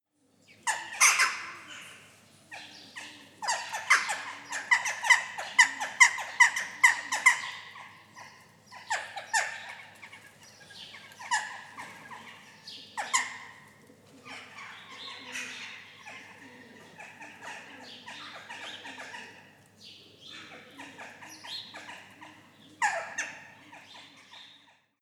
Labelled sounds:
Western Jackdaw (Coloeus monedula)
- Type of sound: call
- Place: Cordes-sur-Ciel, Tarn, Occitanie, France
- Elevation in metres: 280
- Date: 2020-03-22 07:30